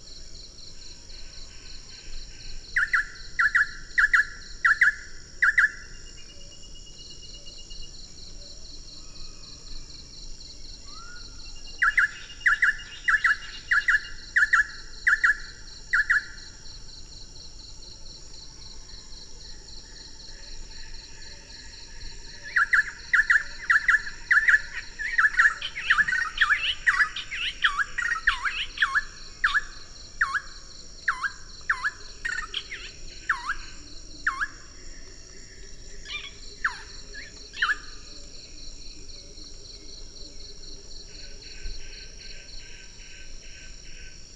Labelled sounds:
Greater Racket-tailed Drongo (Dicrurus paradiseus)